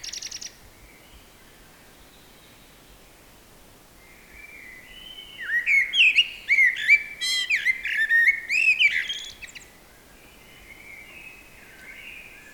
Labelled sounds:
Common Blackbird (Turdus merula)
- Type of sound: song